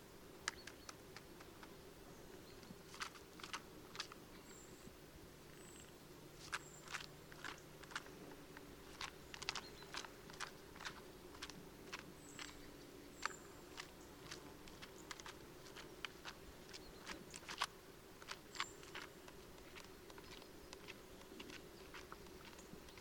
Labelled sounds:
Black Woodpecker (Dryocopus martius)